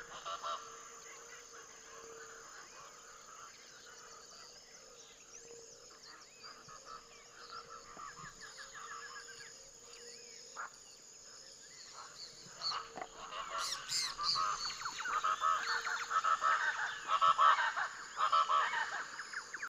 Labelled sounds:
Speckled Chachalaca (Ortalis guttata)
- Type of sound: call